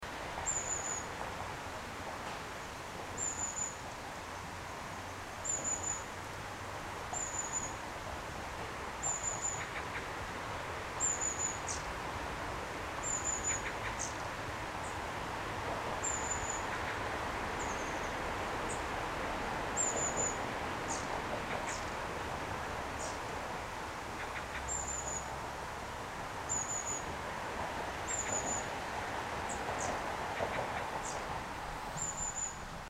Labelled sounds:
Silver-throated Bushtit (Aegithalos glaucogularis)
- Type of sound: call
- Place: Shahe, Beijing, China
- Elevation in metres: 40
- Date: 2021-10-22 11:30